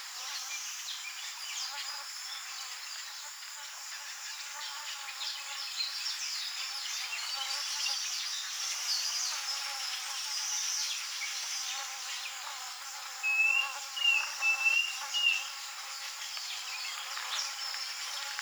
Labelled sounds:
Klaas's Cuckoo (Chrysococcyx klaas)
- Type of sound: song